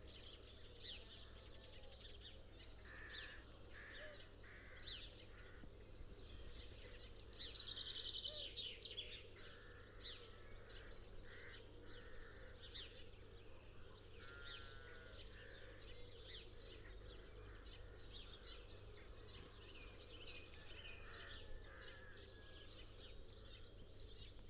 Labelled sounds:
Dunnock (Prunella modularis)
- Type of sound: call